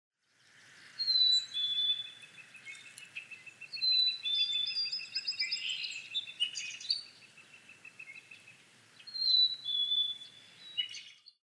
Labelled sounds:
Black-capped Chickadee (Poecile atricapillus)
- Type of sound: song
- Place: United States Oneida Lake, NY, United States
- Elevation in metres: 50
- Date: 2008-04-17